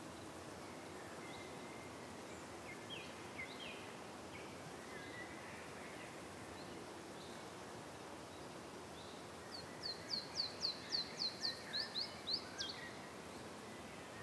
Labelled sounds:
Common Chiffchaff (Phylloscopus collybita)